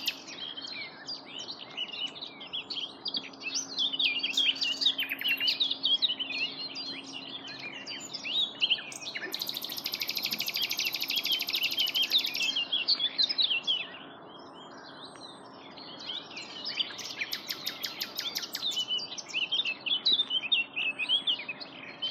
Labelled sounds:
Common Nightingale (Luscinia megarhynchos)
- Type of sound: song